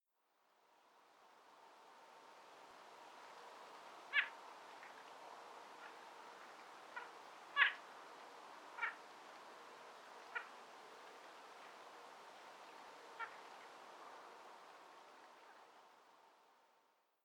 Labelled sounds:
Little Bittern (Ixobrychus minutus)
- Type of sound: flight call
- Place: Arnhem, Arnhem, Gelderland, Netherlands
- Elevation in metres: 10
- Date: 2017-04-28 04:59
- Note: Very likely two birds possibly even three. Identity confirmed by several dutch and a German expert.. Further explaination in dutch.. Vermoeden was al dat het om een Woudaap of een mogelijke ralreiger ging. Na enige studie leek de ralreiger al af te gaan vallen maar heb ik de opname voorgelegd aan o.a. Arnoud van der Berg, Patrick Franke en Peter Nuyten. Gedrieën kwam zij ook op Woudaap uit. De roep is net iets te clean en weinig rafelig voor een Ralreiger. Op basis van het volume en interval rees bij zowel mijzelf en Arnoud de vraag of het niet om meerdere vogels gaat. Vrij zeker gaat het om 2 vogels in een wat minder conservatieve opstelling gaat het zelfs om drie vogels. Luister ik naar de opname en meet ik de tijd tussen elk roepje en probeer ik in te schatten of elk roepje van dezelfde afstand komt of niet dan kom ik op het volgende uit: • Roepje 1 is eenvoudig: vogel nummer 1. • Roepje 2 is meteen de interessantste omdat het geluid duidelijk van verder komt en lijkt te volgen als een reactie op roepje 1. Ik denk vrijwel zeker dat dit een tweede vogel is. Dit tweede roepje komt op 5,7 seconden na de start van de opname en volgt volgens de Excel hieronder 1,56 seconde nadat roepje één begonnen is. • Roepje 3 volgt op nauwelijks 1 seconde en is ineens hoorbaar helderder.. het zou betekenen dat óf vogel 1 een heel stuk verder is inmiddels of dat vogel 2 in 1 seconde tijd veel dichtbij is gekomen. Reigers roepen niet om zich heen tijdens de vlucht maar kijken recht vooruit en vliegen al roepende door. Het is dus geen effect van een draaiende vogel (denk aan Porseleinhoen in een rietveld of een Kwartelkoning die steeds draait). Ik sluit dus uit dat vogel 2 en vogel 3 dezelfde vogel is. Het zou in principe vogel nummer 1 kunnen zijn want zijn of haar geluid is van bijna drie seconden geleden en ik durf niet te beweren dat de mate waarin dit type roepje wegsterft in drie seconden niet mogelijk is. • Roepje 4 zet eigenlijk meteen een streep door deze theorie dat roepje 2 en 3 mogelijk van dezelfde vogel kunnen zijn want dit roepje komt op nog geen halve seconde na roepje 3 en klinkt weer mooi zuiver, dichtbij en helder.. Een beetje zoals roepje 1. Ik denk dat roepje nummer 1 en 4 van dezelfde vogel komen • Roepje 5, 6 en 7 zijn niet meer op individu terug te brengen maar behoren zeer waarschijnlijk tot vogel nummer 1 of misschien 3. De vogel van roepje 2 heeft zich niet meer laten horen. Opname duurt ook maar 17 seconden dus wat dat betreft kan dat ook wel